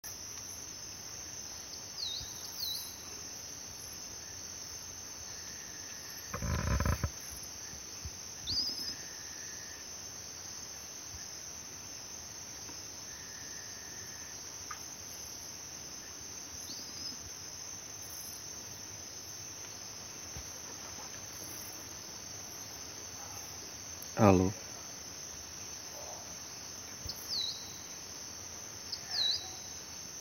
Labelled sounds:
Spot-tailed Nightjar (Hydropsalis maculicaudus)
- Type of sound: call
- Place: Muaná, State of Pará, Brazil
- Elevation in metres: 0
- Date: 2017-06-26 05:00
- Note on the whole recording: In native grassfield by a small river